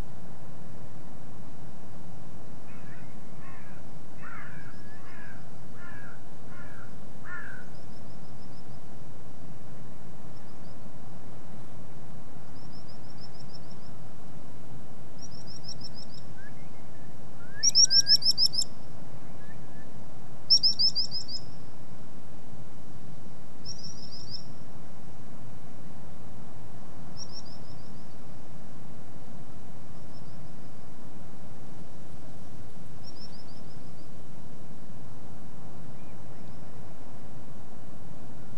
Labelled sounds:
Common Sandpiper (Actitis hypoleucos)
- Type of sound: nocturnal flight call